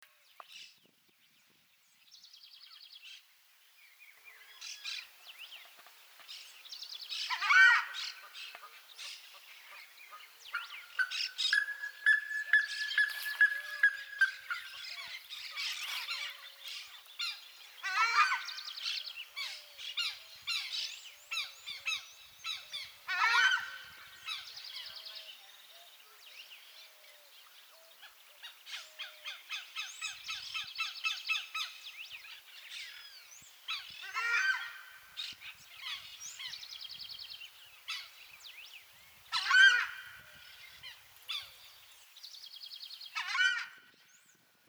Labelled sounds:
Southern Screamer (Chauna torquata)
- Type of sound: call
- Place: Matacos, Formosa, Argentina
- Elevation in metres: 190
- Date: 2017-09-22 09:30
- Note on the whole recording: Small laguna 100 meters from nearby gravel road. Four Southern Screamers calling